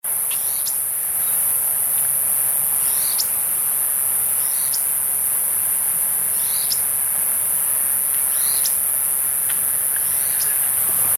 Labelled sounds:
Baird's Flycatcher (Myiodynastes bairdii)
- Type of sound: call
- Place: Ayampe, Manabí, Ecuador
- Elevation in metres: 0
- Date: 2017-12-05 18:30
- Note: In middle of town with scattered trees, about 60ft away